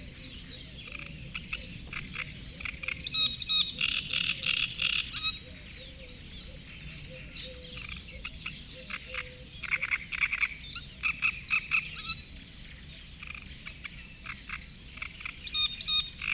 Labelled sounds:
Marsh Frog (Pelophylax ridibundus)
- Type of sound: advertisement call